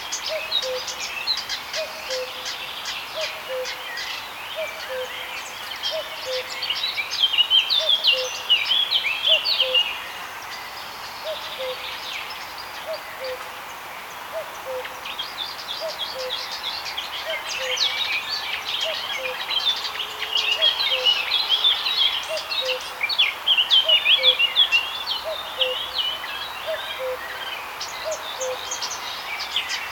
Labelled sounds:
Common Cuckoo (Cuculus canorus)
- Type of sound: song